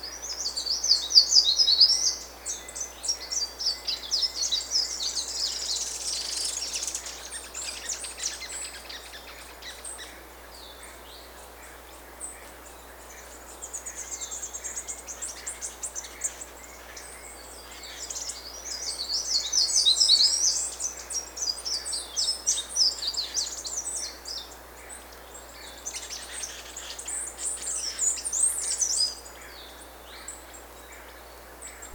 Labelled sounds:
Golden-fronted Whitestart (Myioborus ornatus)
- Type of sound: song